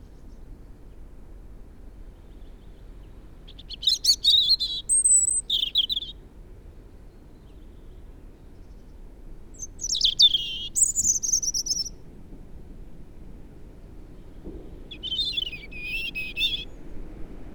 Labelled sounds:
European Robin (Erithacus rubecula)
- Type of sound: song